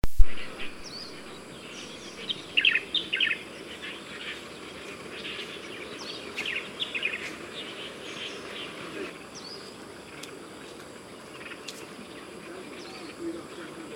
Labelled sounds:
Light-vented Bulbul (Pycnonotus sinensis)
- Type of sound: song
- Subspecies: sinensis
- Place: SYSU of Zhuhai, Zhuhai Shi, Guangdong Sheng, China
- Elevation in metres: 10
- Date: 2014-08-26 06:00